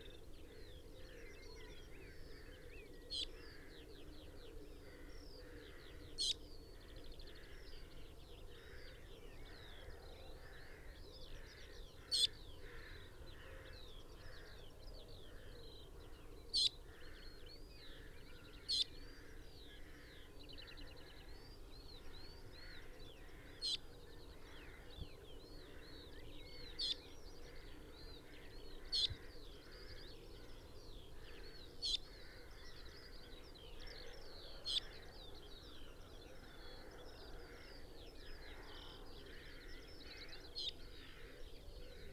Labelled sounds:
Corn Bunting (Emberiza calandra)
- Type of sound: call